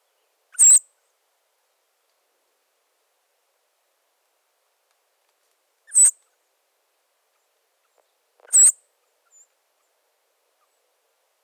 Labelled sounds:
Eurasian Hoopoe (Upupa epops)